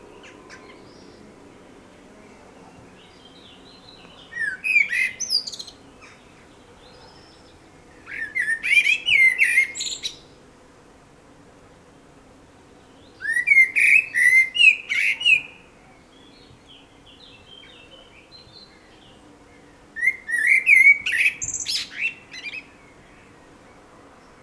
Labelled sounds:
Common Blackbird (Turdus merula)
- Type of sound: song